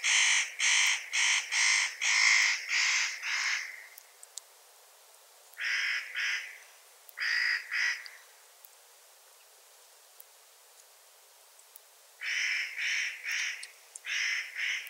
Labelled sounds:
Spotted Nutcracker (Nucifraga caryocatactes)
- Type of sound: call